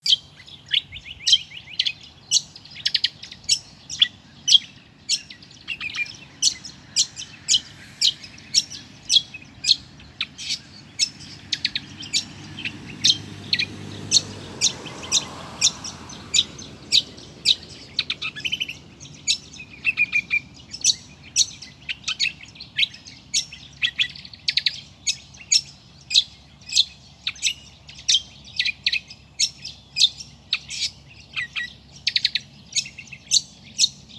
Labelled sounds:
Brown Honeyeater (Lichmera indistincta)
- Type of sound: dawn song
- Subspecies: indistincta
- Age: adult
- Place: Nightcliff, Darwin Municipality, Northern Territory, Australia
- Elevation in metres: 10
- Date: 2022-04-20 06:30